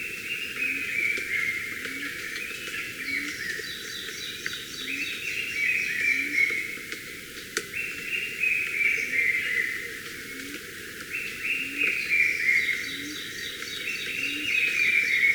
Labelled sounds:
Barred Long-tailed Cuckoo (Cercococcyx montanus)
- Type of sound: song